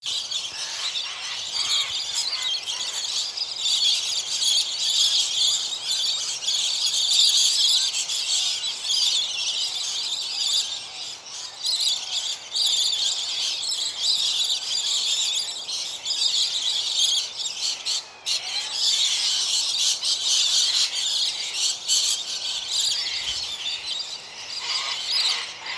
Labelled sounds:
Red-collared Lorikeet (Trichoglossus rubritorquis)
- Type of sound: call
- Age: adult
- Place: Moth Block (Casuarina Coastal Reserve Land Care Group) (near Tiwi), Darwin Municipality, Northern Territory, Australia
- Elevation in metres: 10
- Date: 2021-11-20 07:57
- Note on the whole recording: noisy calling from feeding flock